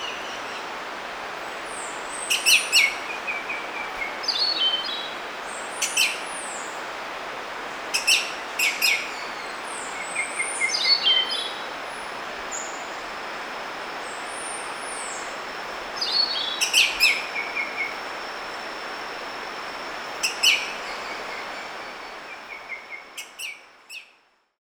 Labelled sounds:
Red-crowned Ant Tanager (Habia rubica)
- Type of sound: call